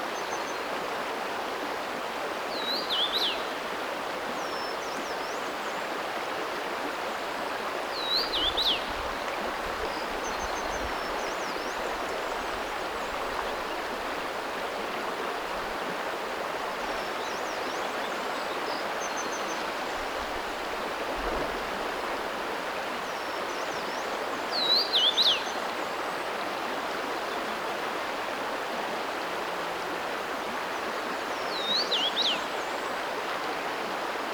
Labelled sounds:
Common Rosefinch (Carpodacus erythrinus)
- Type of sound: song